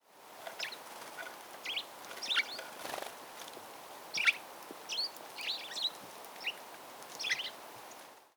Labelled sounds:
Eurasian Tree Sparrow (Passer montanus)
- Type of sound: call
- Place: Järveküla, Viljandi Parish, Viljandi maakond, Estonia
- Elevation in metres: 50
- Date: 2024-01-20 11:00
- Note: "Slivi" calls